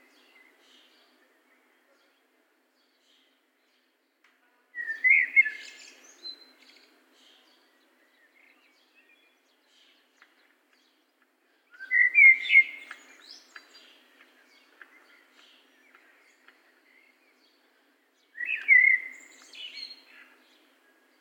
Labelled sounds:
Common Blackbird (Turdus merula)